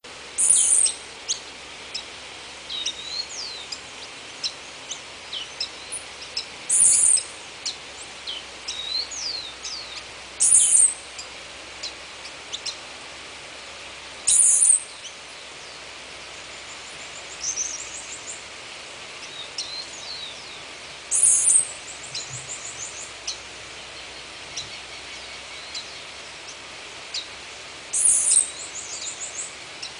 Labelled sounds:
Uniform Finch (Haplospiza unicolor)
- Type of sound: song
- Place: Vidal Ramos, Santa Catarina, Brazil
- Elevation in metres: 360
- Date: 2011-09-12 08:06